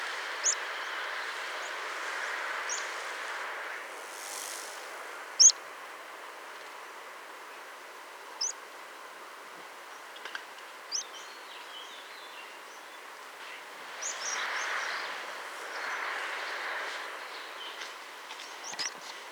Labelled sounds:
Water Pipit (Anthus spinoletta)
- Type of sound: flight call
- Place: Valle-di-Campoloro, Haute-Corse, Corse, France
- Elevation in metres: 0
- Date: 2019-04-09 14:30